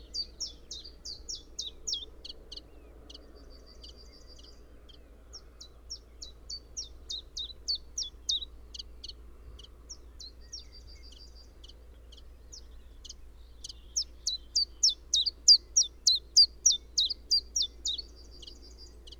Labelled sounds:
Common Chiffchaff (Phylloscopus collybita)
- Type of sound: song
- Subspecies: collybita
- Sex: male
- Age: adult
- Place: Ryedale District (near Helperthorpe), North Yorkshire, England, United Kingdom
- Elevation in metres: 80
- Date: 2022-06-07 07:27